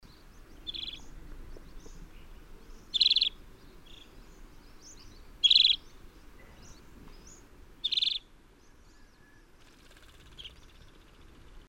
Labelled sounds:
Alpine Accentor (Prunella collaris)
- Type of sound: call
- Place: Sibiu, Romania
- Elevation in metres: 1900
- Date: 2003-08-26 10:00